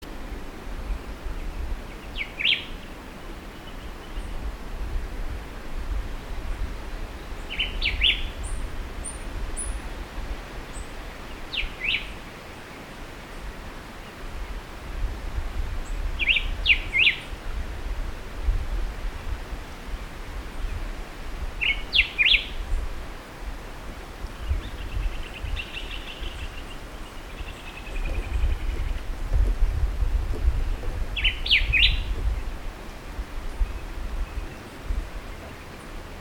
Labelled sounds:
Black-whiskered Vireo (Vireo altiloquus)
- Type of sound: song
- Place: Puerto Plata, Dominican Republic
- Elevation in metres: 60
- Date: 2015-01-24 12:00